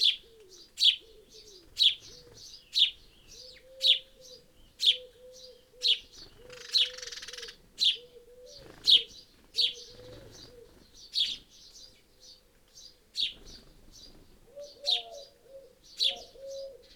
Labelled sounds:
Eurasian Tree Sparrow (Passer montanus)
- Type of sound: call